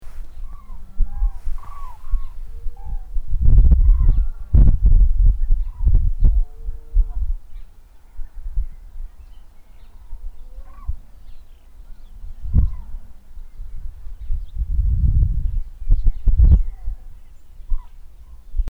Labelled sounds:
Common Crane (Grus grus)
- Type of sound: flight call
- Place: Shop (near Virkie), Shetland Islands, Scotland, United Kingdom
- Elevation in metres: 20
- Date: 2020-04-16 12:00
- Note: Calls from four migrants circling high overhead: also cattle